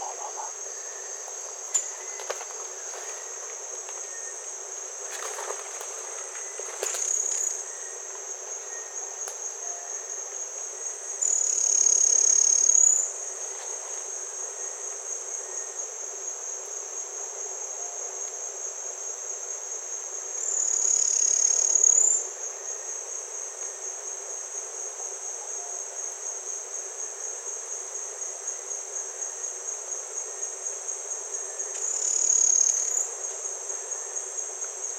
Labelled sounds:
Golden-crowned Spadebill (Platyrinchus coronatus)
- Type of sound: song